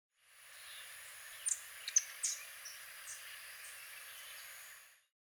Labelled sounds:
Buff-bellied Hummingbird (Amazilia yucatanensis)
- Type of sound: flight call
- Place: Sabal Palm Sanctuary, Cameron, Texas, United States
- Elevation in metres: 10
- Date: 2011-06-24 16:36